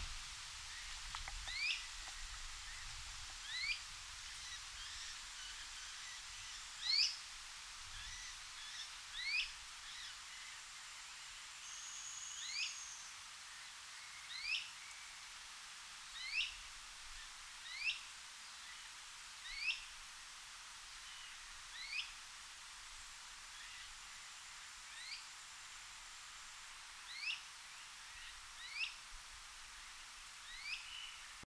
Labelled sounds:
Great Crested Flycatcher (Myiarchus crinitus)
- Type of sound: call